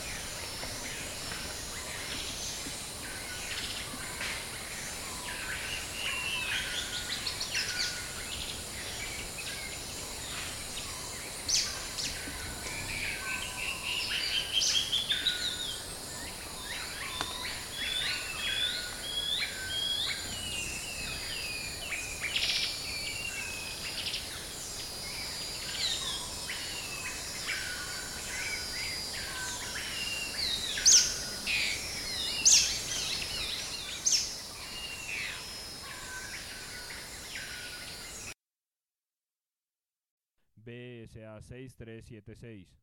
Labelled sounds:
Cinereous Antshrike (Thamnomanes caesius)
- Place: PNN Chiribiquete, cunaré- Amú, Colombia
- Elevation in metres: 350
- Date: 2001-01-02